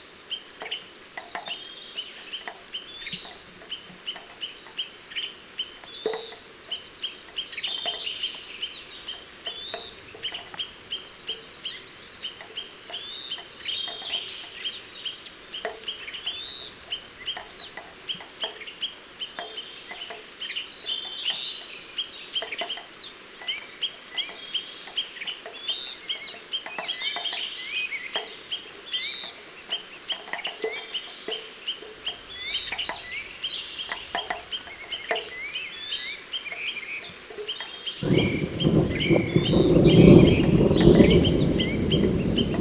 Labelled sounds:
White-throated Thrush (Turdus assimilis)
- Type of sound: song